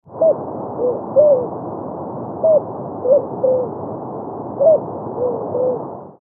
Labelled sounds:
Philippine Collared Dove (Streptopelia dusumieri)
- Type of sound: song
- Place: Saipan, Northern Mariana Islands, Micronesia
- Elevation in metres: 10
- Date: 2008-07-13
- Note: not native to Saipan